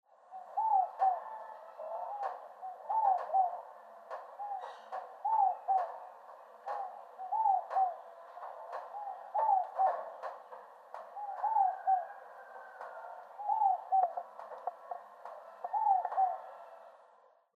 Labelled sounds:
Inca Dove (Columbina inca)
- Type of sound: song
- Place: San Luis Aguacayo, Cuscatlan, El Salvador
- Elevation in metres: 440
- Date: 2013-02-21
- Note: Amplified recording. Recorded at San Luis Aguacayo